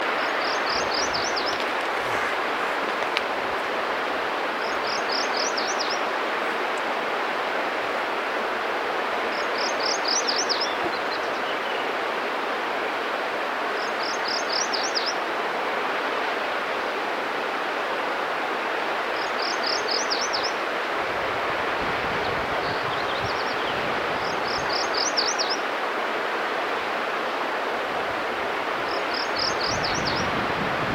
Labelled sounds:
MacGillivray's Warbler (Geothlypis tolmiei)
- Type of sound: song
- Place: Cottonwood Creek Falls, Cottonwood Lakes Trail, Inyo County, California, United States
- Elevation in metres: 3300
- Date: 2016-07-16 14:54
- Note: Heard singing in a meadow near a waterfall. Equipment: Sony PCM-M10 recorder and a Sennheiser MKE-400 microphone. Modifications to the file: cropped